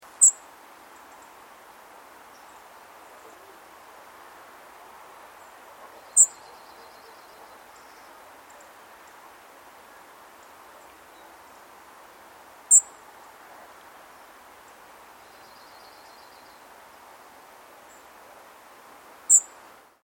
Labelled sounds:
European Robin (Erithacus rubecula)
- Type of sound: call
- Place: Lagoíña do Carreirón, Illa de Arousa, Pontevedra, Galicia, Spain
- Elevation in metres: 10
- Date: 2021-10-09 11:30